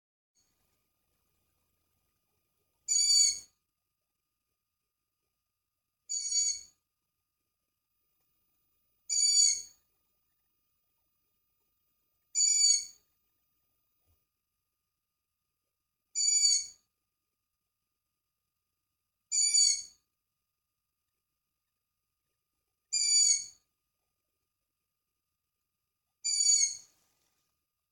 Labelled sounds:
Long-eared Owl (Asio otus)
- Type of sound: begging call
- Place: Gmina Łukta (near Łukta), ostródzki, warmińsko-mazurskie, Poland
- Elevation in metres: 100
- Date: 2015-06-04 23:30